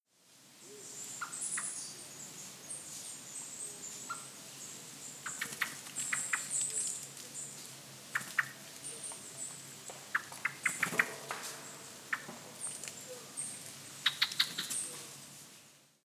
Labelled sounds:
Common Blackbird (Turdus merula)
- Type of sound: call
- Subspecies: aterrimus
- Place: Naharkhoran trail, Gorgan, Golestan Province, Iran
- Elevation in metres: 650
- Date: 2019-11-22 13:30